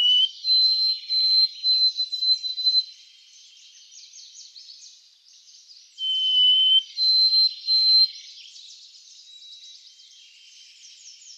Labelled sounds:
White-throated Sparrow (Zonotrichia albicollis)
- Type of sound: song